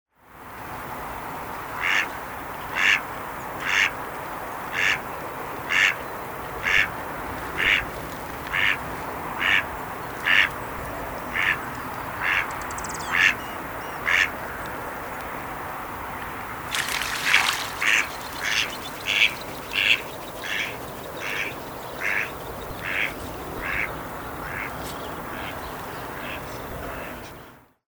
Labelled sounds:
Mallard (Anas platyrhynchos)
- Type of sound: call, flight call
- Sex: male
- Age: adult
- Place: Tijuana Slough NWR, trail from south end of 5th street, Imperial Beach, California, United States
- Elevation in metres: 0
- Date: 2021-03-21 07:53
- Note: lone adult male called and then took flight and called more